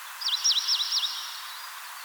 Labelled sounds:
Dusky Warbler (Phylloscopus fuscatus)
- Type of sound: song
- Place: Baikal Ringing Station, Tankhoy, Irkutsk, Russian Federation
- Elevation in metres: 440
- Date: 2018-06-09 08:52